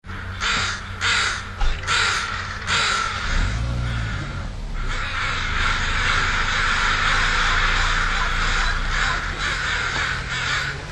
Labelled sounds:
American Crow (Corvus brachyrhynchos)
- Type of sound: call
- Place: Cattle Point, Victoria, Vancouver Island, British Columbia, Canada
- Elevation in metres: 0
- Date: 2014-01-05 15:30